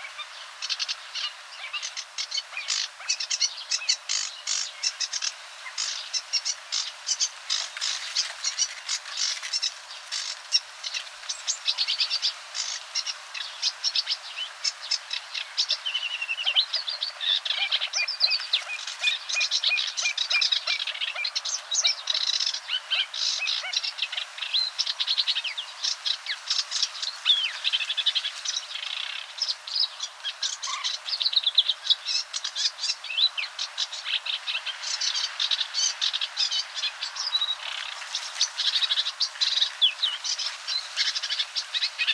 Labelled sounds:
Moustached Warbler (Acrocephalus melanopogon)
- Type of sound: song